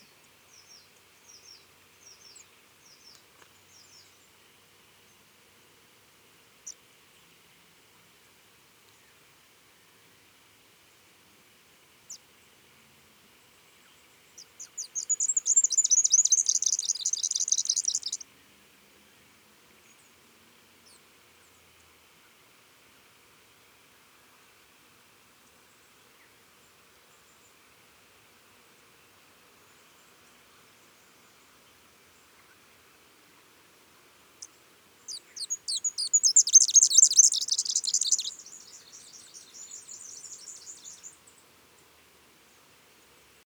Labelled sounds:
Superb Fairywren (Malurus cyaneus)
- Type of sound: song